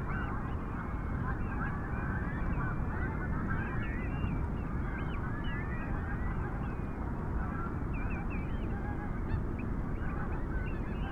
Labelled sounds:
Pink-footed Goose (Anser brachyrhynchus)